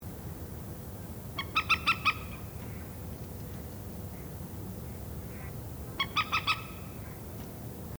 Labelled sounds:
Common Moorhen (Gallinula chloropus)
- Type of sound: call, flight call, nocturnal flight call
- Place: Driel, Ausemsstraat (near Driel), Overbetuwe, Gelderland, Netherlands
- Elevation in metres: 10
- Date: 2021-04-26 03:55